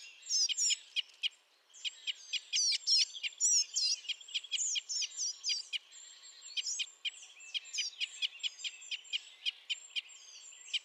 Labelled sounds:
Red Crossbill (Loxia curvirostra)